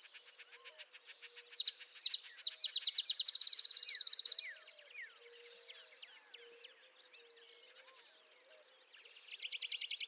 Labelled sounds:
Botteri's Sparrow (Peucaea botterii)
- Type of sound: song